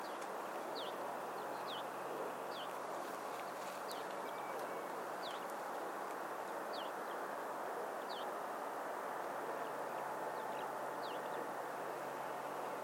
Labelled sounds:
Lapland Longspur (Calcarius lapponicus)
- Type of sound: flight call
- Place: Kortrijk, West-Vlaanderen, Vlaanderen, Belgium
- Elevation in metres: 50
- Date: 2017-11-07 10:00